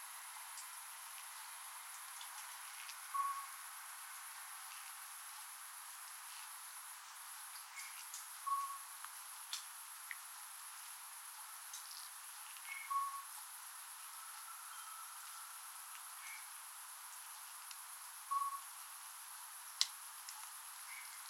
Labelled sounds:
Grey Heron (Ardea cinerea)
- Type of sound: flight call